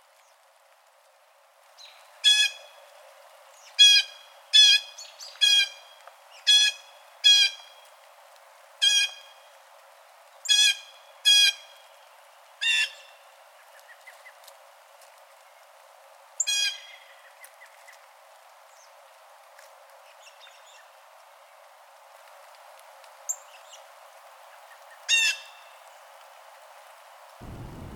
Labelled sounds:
Blue Jay (Cyanocitta cristata)
- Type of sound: call